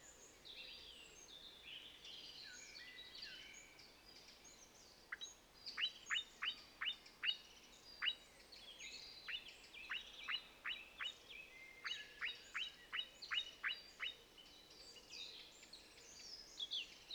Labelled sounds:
Song Thrush (Turdus philomelos)